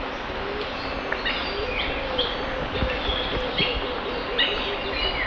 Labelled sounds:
Eastern Bronze-naped Pigeon (Columba delegorguei)
- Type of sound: song
- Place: Vikongwa camp and general area, Ndundulu, Udzungwa Mts, Tanzania
- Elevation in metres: 1500
- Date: 2018-11-04 15:18
- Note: Volume increase and aggressive low pass filter applied using Audacity